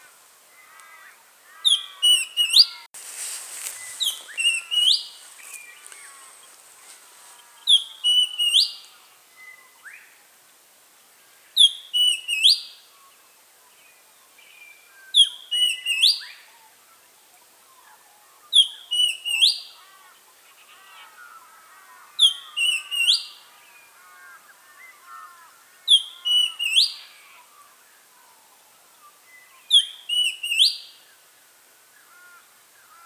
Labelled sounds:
Southern Scrub Robin (Drymodes brunneopygia)
- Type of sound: song